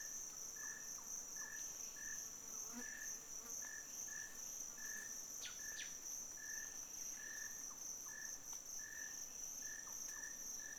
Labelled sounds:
Yellow-lored Bristlebill (Bleda notatus)
- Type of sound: song